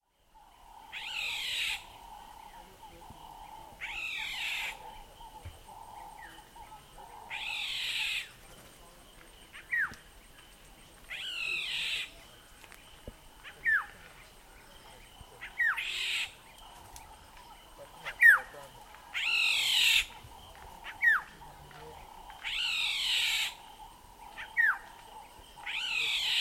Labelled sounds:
Black-headed Oriole (Oriolus larvatus)
- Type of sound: alarm call, call
- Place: Kruger Park (near Kruger National Park), Mopani, Limpopo, South Africa
- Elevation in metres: 300
- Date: 2017-04-02 17:00
- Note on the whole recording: Adult and juvenile in trees in camp. Adult calling regularly; juvenile seemingly not